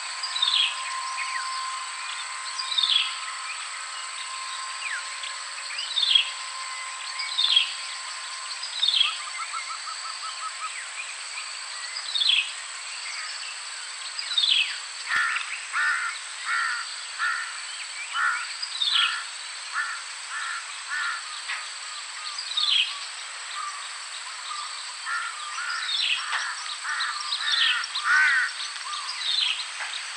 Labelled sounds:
Yellow-bellied Prinia (Prinia flaviventris)
- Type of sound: song
- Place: Pulau Ubin, Singapore
- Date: 2018-02-13 10:12
- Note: Multiple individuals in the area. Possibly indolving the same bird(s) as the other recording from this site a few minutes apart uploaded by me